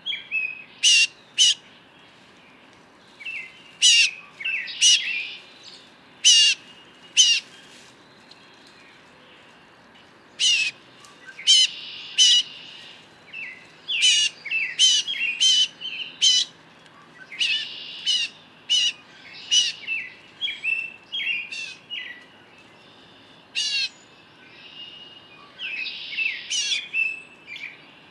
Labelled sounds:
Grey Catbird (Dumetella carolinensis)